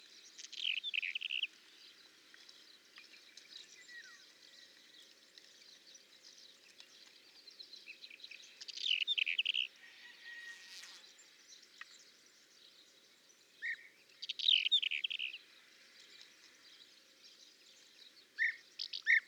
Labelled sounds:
Western Black-eared Wheatear (Oenanthe hispanica)
- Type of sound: imitation, song, many imitations of motacilla flava, mimicry/imitation
- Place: Zaragoza (near Juslibol), Zaragoza, Aragon, Spain
- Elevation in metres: 220
- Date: 2022-05-23 15:00